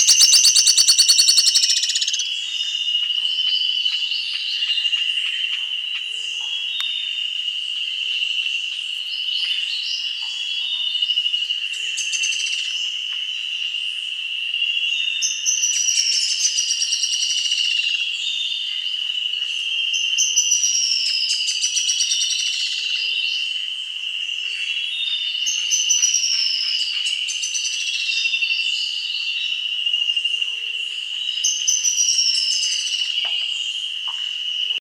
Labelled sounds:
Streak-capped Spinetail (Cranioleuca hellmayri)
- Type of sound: song